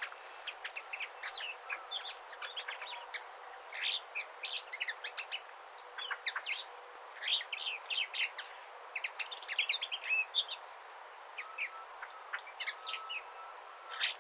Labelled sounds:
Common Linnet (Linaria cannabina)
- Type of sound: song